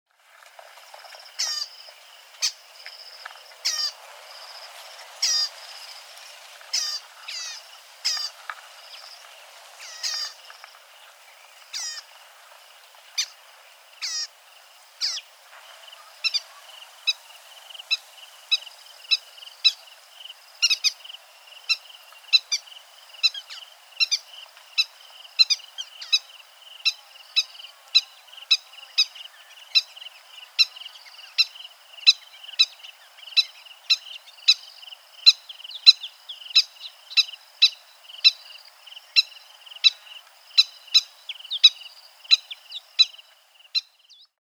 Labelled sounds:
Rock-loving Cisticola (Cisticola emini)
- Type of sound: call
- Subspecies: emini
- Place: Gembe Hills, Kenya
- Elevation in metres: 1500
- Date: 2017-11-27 09:40
- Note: Natural vocalization. Very local in this area among much more numerous C. woosnami